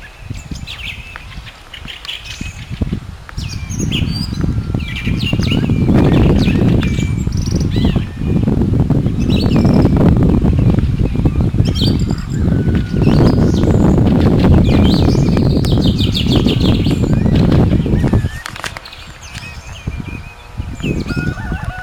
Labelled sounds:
Common Redshank (Tringa totanus)